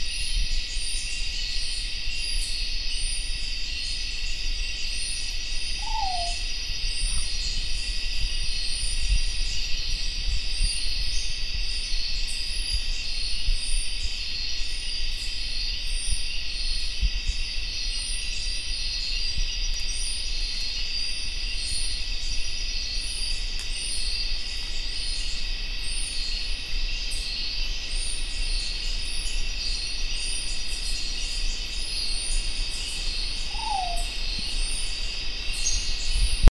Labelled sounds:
Choco Screech Owl (Megascops centralis)
- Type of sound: dawn song